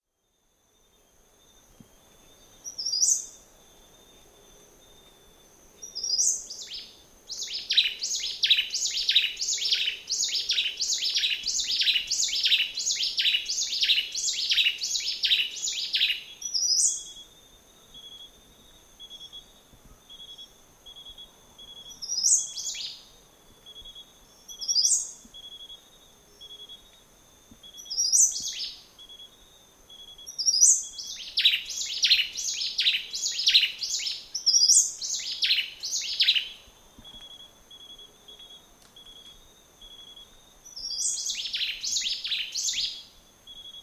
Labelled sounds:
Cabanis's Wren (Cantorchilus modestus)
- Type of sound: song
- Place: Sitio Arqueologico Las Sepulturas, Copan Ruinas, Honduras
- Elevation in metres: 600
- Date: 2018-08-04 12:00